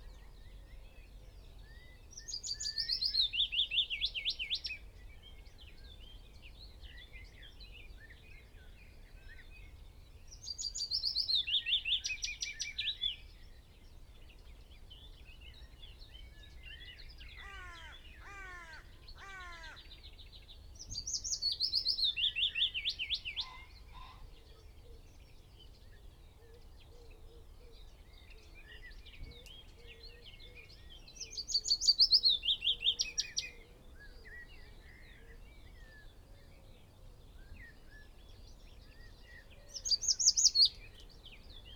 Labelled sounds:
Willow Warbler (Phylloscopus trochilus)
- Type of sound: song